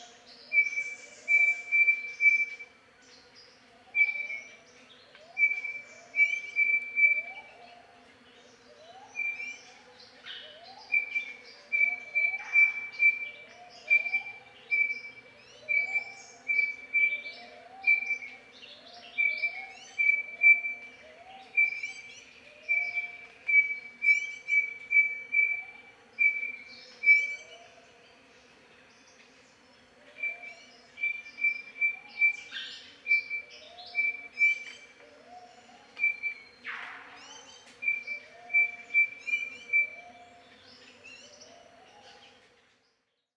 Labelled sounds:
Grey-headed Robin (Heteromyias cinereifrons)
- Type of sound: song